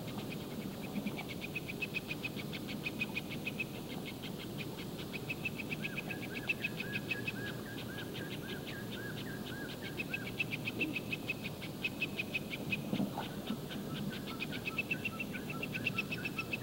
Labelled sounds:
Raja Shelduck (Radjah radjah)
- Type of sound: song